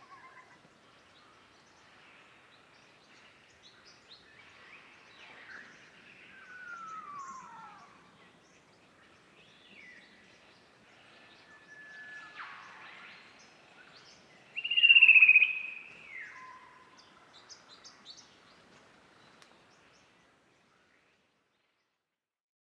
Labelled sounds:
Fan-tailed Cuckoo (Cacomantis flabelliformis)
- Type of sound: song